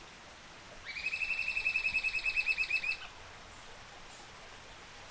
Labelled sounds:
Grey-hooded Attila (Attila rufus)
- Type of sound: call
- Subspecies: rufus
- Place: Rio Bonito de Baixo - Nova Friburgo - RJ, Brazil
- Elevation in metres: 850
- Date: 2016-05-07 13:00